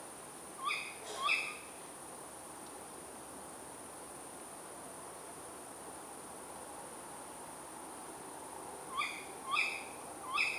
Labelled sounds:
Tawny Owl (Strix aluco)
- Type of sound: call